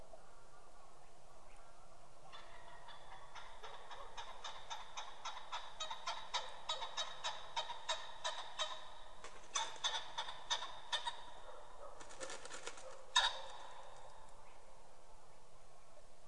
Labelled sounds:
Common Pheasant (Phasianus colchicus)
- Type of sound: flight call
- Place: Gmina Jeziorzany (near Blizocin), Lubartów County, Lublin Voivodeship, Poland
- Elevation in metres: 130
- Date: 2022-04-22 22:30